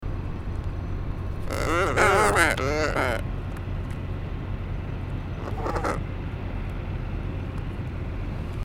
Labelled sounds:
Rock Shag (Leucocarbo magellanicus)
- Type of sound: call
- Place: Puerto de Comodoro Rivadavia, Chubut, Argentina
- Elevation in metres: 2
- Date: 2010-10-23
- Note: Nesting colony on a harbor breakwater